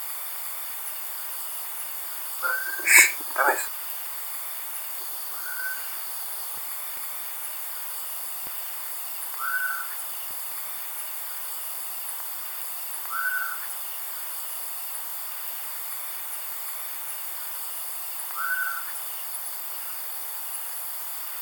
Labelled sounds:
Blyth's Frogmouth (Batrachostomus affinis)
- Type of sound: call
- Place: Phu Wiang NP, Khon Kaen, Thailand
- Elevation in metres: 500
- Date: 2023-06-27 22:00